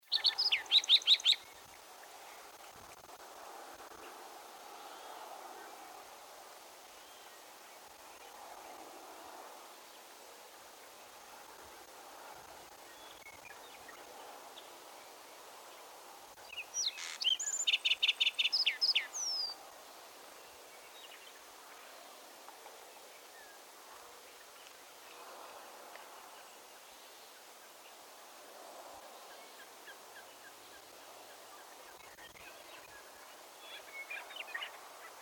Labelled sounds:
Lark Sparrow (Chondestes grammacus)
- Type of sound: song
- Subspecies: strigatus
- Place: Middle Peak, San Diego, California, United States
- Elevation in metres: 1400
- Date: 2000-04-16